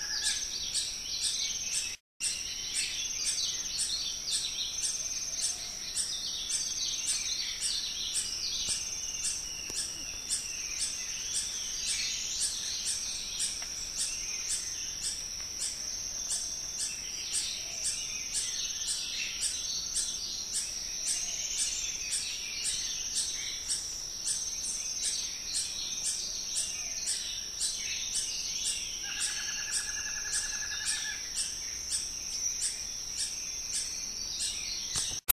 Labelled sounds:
Green Hermit (Phaethornis guy)
- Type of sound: call